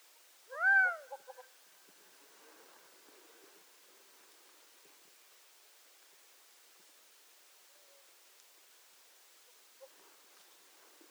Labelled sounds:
Gambel's Quail (Callipepla gambelii)
- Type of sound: call